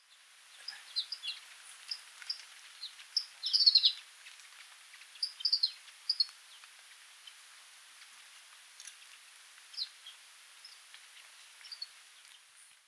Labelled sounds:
Black-headed Greenfinch (Chloris ambigua)
- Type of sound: call
- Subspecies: ambigua
- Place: Phou Sam Soum (pine forest), Xiangkhouang, Laos
- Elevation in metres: 1800
- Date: 2021-01-18 07:45
- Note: Contact calls by small group feeding in a tree, in the mist